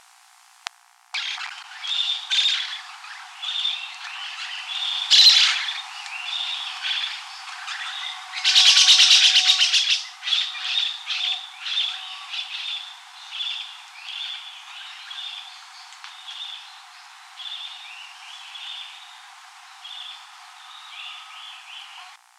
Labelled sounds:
Brown-backed Parrotlet (Touit melanonotus)
- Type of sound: alarm call, flight call
- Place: Nucleo Curucutu - PE Serra do Mar, Itanhaém, São Paulo, Brazil
- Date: 2007-12-01 07:30
- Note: Couple of birds seem eating Maytenus robusta (Celastracea) fruits. They flew after a few seconds recording but kept making flght calls